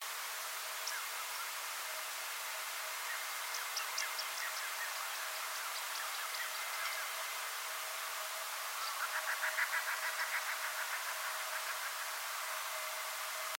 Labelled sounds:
Common Shelduck (Tadorna tadorna)
- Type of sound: nocturnal flight call
- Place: Bremerhaven, Bremen, Germany
- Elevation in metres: 10
- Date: 2021-04-14 03:30